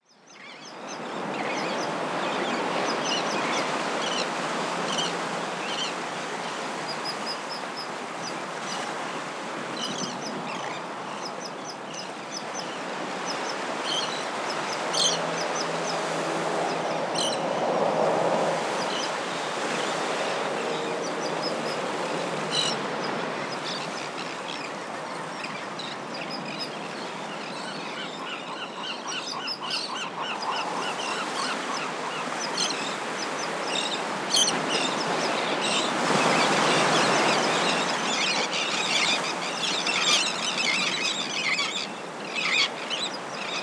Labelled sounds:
Elegant Tern (Thalasseus elegans)
- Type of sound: call
- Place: Cayucos, San Luis Obispo County, California, United States
- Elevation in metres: 10
- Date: 2017-08-15 18:45